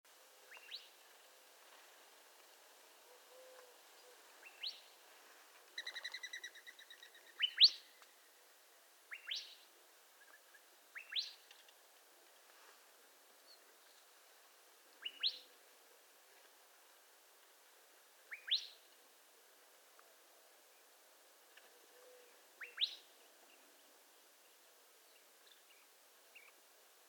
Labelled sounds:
Curve-billed Thrasher (Toxostoma curvirostre)
- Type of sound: call
- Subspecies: palmeri
- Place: Ash Creek Road below Forest Service boundary, Graham County, Arizona, United States
- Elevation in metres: 1400
- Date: 2023-08-04 18:34
- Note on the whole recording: in response to playback; Ash Creek just below the forest boundary; primary bird calling was not seen, but two others I had seen had flown over into this area before I started playback